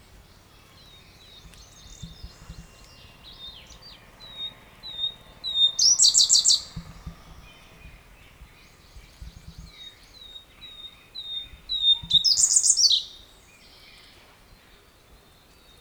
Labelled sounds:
Indian Blue Robin (Larvivora brunnea)
- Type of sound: song